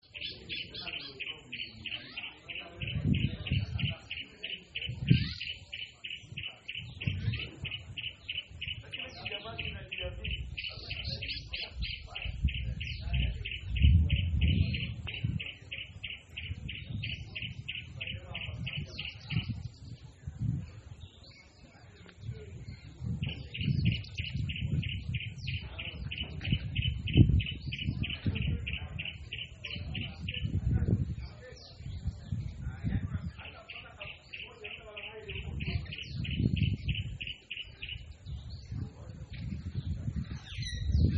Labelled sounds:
Yellow-breasted Apalis (Apalis flavida)
- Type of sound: call, song
- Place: Tarangire safari lodge, Tarangire Np, Tanzania
- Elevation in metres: 1100
- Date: 2023-12-02 13:57